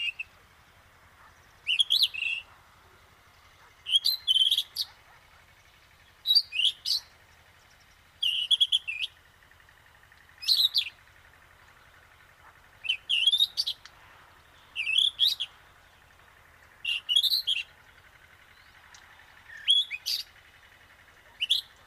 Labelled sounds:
Rufous-tailed Scrub Robin (Cercotrichas galactotes)
- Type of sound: song